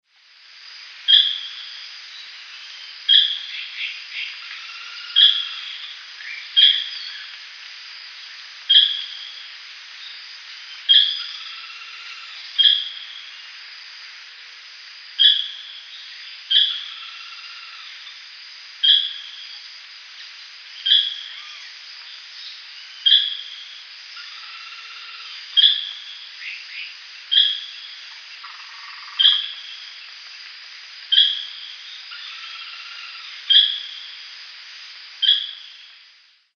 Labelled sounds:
Blackish Rail (Pardirallus nigricans)
- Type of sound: song
- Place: Yacutinga Lodge, Andresito, Misiones, Argentina
- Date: 2003-03-20